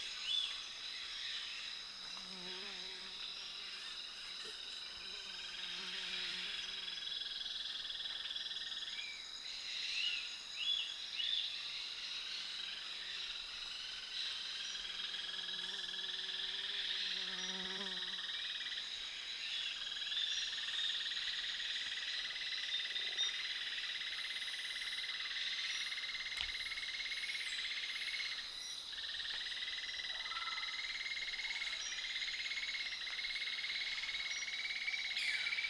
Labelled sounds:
Chestnut-winged Hookbill (Ancistrops strigilatus)
- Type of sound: call, song
- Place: Ixiamas (near Alto Madidi), Iturralde, Departamento de La Paz, Bolivia
- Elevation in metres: 280
- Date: 2021-10-27 07:36